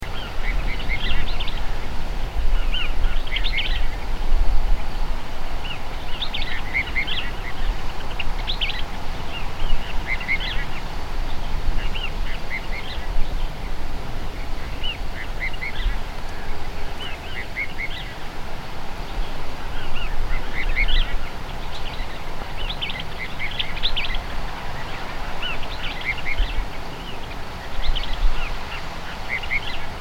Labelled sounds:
Cassin's Kingbird (Tyrannus vociferans)
- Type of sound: song
- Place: 14 NE of Trinidad (Model) along US 350, Las Animas County, Colorado, United States
- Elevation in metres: 1700
- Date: 2013-06-11 04:40
- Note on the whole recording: Significant wind buffeting. Several birds roosting in cottonwoods near seemingly-abandoned farm property, giving RRV (Regularly Repeated Vocalization), i.e., predawn chorus song. Signal amplified several dB, improves during cut. Habitat is agricultural land/shortgrass prairie/desert scrub